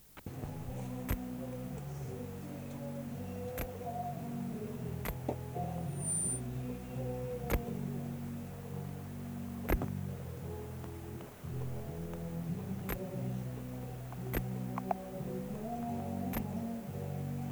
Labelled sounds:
Poecilimon inflatus
- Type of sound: calling song
- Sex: male
- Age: adult
- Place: Antalya, Xanthos (ca. 130 km sw Antalya) (29° 17' E, 36° 23' N), coll. K.-G. Heller, location: loc_HEL00012, Turkey
- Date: 2000-06-05 21:00
- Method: studio recording
- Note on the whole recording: original filename: POIN0003.wav, Aussteuerung geändert gegenüber POIN0002, nur kurze Pause nach dieser Datei, 1 kHz Hochpass